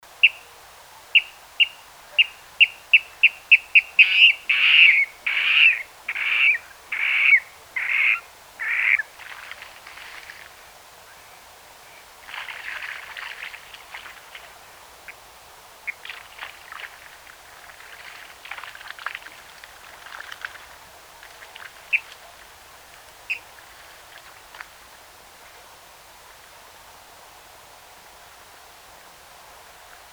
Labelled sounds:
Water Rail (Rallus aquaticus)
- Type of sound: song
- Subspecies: aquaticus
- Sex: male
- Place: Pomiechówek (near Czarnowo), Nowy Dwór Mazowiecki County, Masovian Voivodeship, Poland
- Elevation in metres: 70
- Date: 2013-04-19 21:30